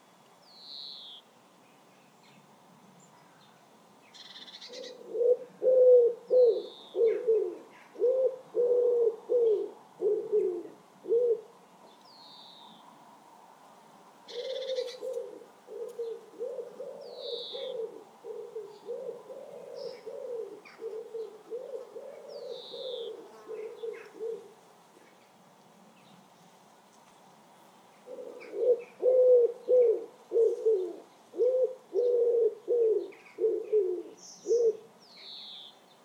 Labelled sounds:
Common Wood Pigeon (Columba palumbus)
- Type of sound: song